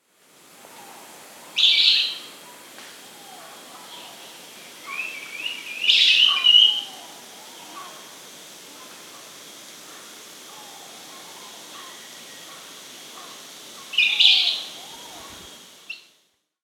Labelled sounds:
Dusky Broadbill (Corydon sumatranus)
- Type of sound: call
- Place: near Agathis Camp, Maliau Basin, Sabah, Malaysia
- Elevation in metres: 750
- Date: 2015-07-27 09:00